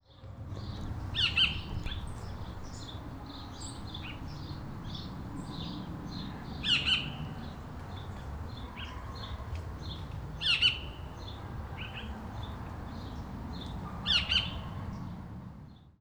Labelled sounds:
Eurasian Golden Oriole (Oriolus oriolus)
- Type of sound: might be a juvenile contact or begging call ?
- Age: juvenile
- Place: Cartigny, Genève, Genève, Switzerland
- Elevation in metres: 460
- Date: 2023-07-29 11:00
- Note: 5 birds seen, I suppose 3-4 juveniles, only 1-2 in this file. Not very shy, perched on small trees, moving around. Rural garden with small oak galleries, fields, tree nurseries, fallows. The usual "song" and call were also heard, but I couldn't get the 3 together in a "clean" record, etc